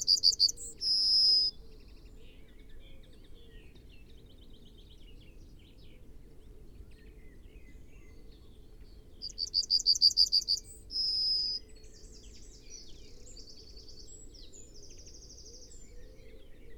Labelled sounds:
Yellowhammer (Emberiza citrinella)
- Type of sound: song